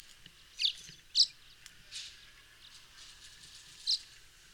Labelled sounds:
Mangrove Swallow (Tachycineta albilinea)
- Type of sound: flight call
- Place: Topolobampo, Ahome, Sinaloa, Mexico
- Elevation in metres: 0
- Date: 2020-03-04 11:30